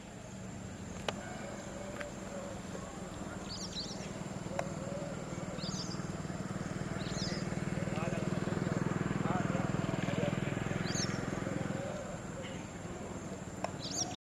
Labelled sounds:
White Wagtail (Motacilla alba)
- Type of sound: call
- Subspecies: leucopsis
- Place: Durgapur, Government College, Durgapur, Bardhaman, West Bengal, India
- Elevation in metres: 100
- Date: 2013-09-27 14:53